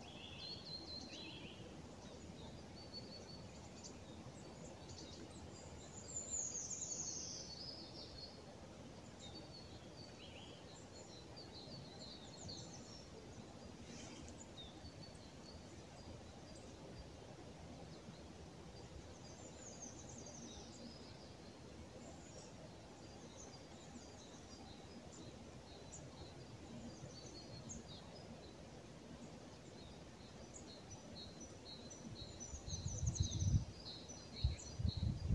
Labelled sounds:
Eurasian Treecreeper (Certhia familiaris)